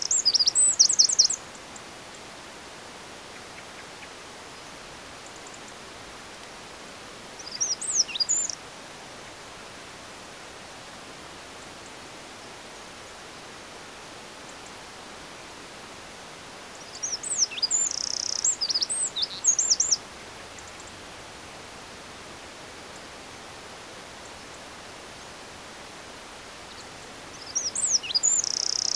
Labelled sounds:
Eurasian Wren (Troglodytes troglodytes)
- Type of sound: song